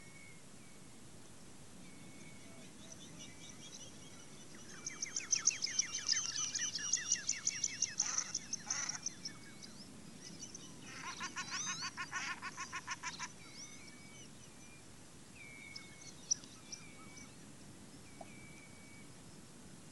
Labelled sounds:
Common Shelduck (Tadorna tadorna)
- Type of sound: nocturnal flight call
- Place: Coddstown, Wexford, County Wexford, Ireland
- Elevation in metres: 0
- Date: 2022-04-28 23:00